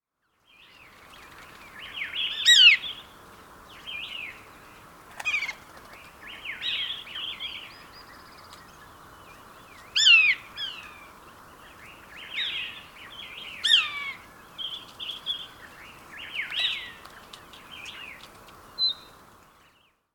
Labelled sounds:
Variegated Laughingthrush (Trochalopteron variegatum)
- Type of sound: call
- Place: Rasuwa (near Chandanbari), Bagmati, Central Region, Nepal
- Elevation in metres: 2100
- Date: 2013-03-15 08:00